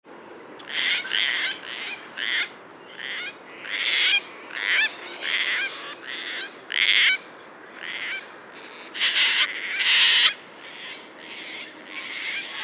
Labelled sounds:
Gang-gang Cockatoo (Callocephalon fimbriatum)
- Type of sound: call
- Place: Aireys Inlet lighthouse, Anglesea, Victoria, Australia
- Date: 2011-12-31 07:13